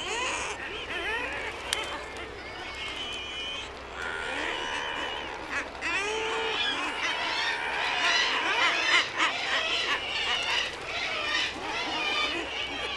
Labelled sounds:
Common Murre (Uria aalge)